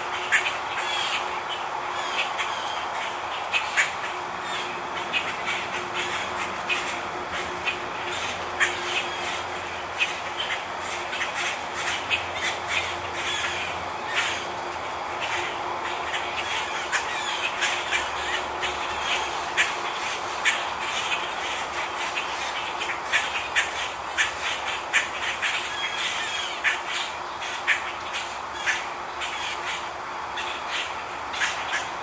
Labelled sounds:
Common Grackle (Quiscalus quiscula)
- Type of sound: flight call